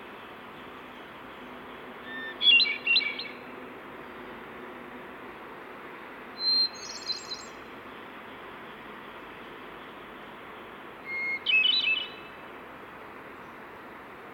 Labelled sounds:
Hermit Thrush (Catharus guttatus)
- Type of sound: song